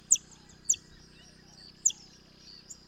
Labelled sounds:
Rufous-winged Sparrow (Peucaea carpalis)
- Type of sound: call
- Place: El Fuerte, Sinaloa, Mexico
- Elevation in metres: 70
- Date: 2019-07-13 06:30